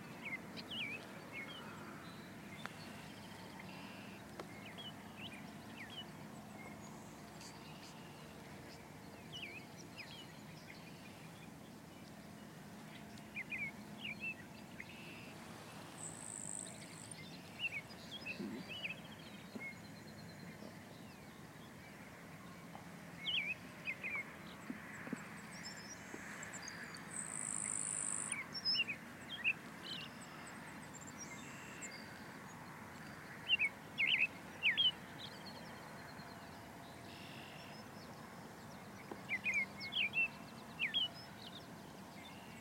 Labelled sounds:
Grasshopper Sparrow (Ammodramus savannarum)
- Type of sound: song